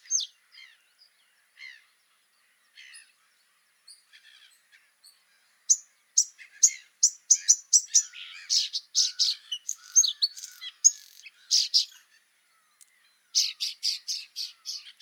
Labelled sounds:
Bluethroat (Luscinia svecica)
- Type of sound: song